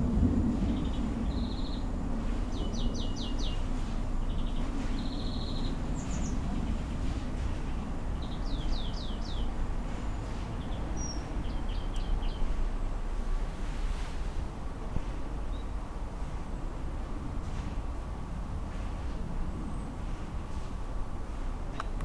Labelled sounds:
European Greenfinch (Chloris chloris)
- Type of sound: song